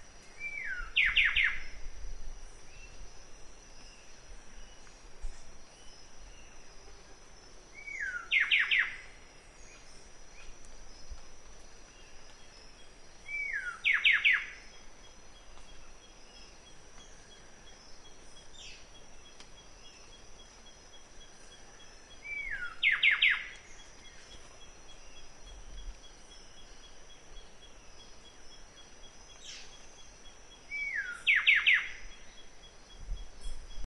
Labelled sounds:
Moustached Wren (Pheugopedius genibarbis)
- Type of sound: song